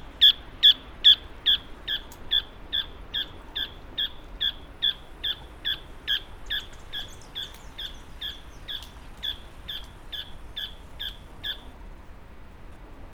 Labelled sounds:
Vilcabamba Tapaculo (Scytalopus urubambae)
- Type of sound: song